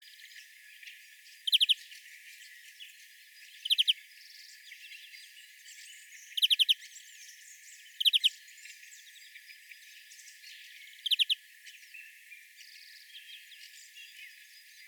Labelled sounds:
European Greenfinch (Chloris chloris)
- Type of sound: call
- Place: Cheboksary, gorod Cheboksary, Республика Чувашская - Чувашия, Russian Federation
- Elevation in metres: 190
- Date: 2014-04-14 09:00